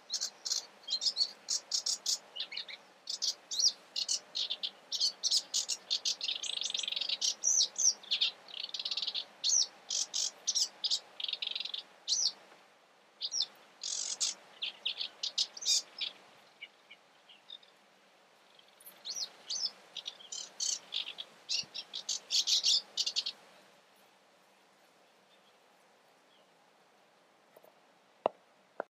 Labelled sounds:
Sedge Warbler (Acrocephalus schoenobaenus)
- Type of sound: song